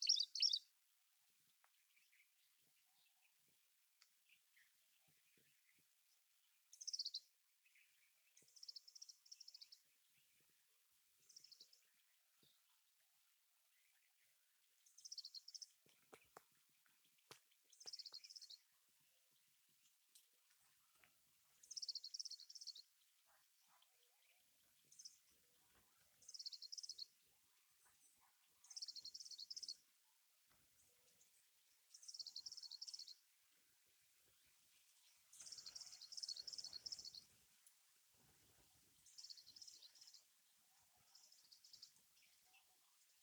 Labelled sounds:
Rufous-fronted Prinia (Prinia buchanani)
- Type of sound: song